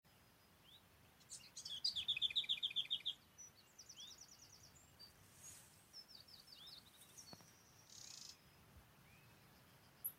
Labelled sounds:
Lesser Whitethroat (Curruca curruca)
- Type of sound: song
- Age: adult
- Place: Angus Council, Scotland, United Kingdom
- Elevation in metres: 10
- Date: 2020-06-01 10:00
- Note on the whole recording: Migrant in coastal scrub